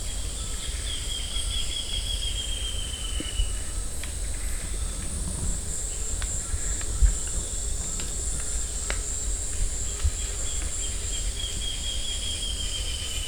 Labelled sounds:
Duida Woodcreeper (Lepidocolaptes duidae)
- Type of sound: song
- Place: El Eden, Orellana, Orellana, Ecuador
- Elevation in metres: 240
- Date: 2022-01-12 13:00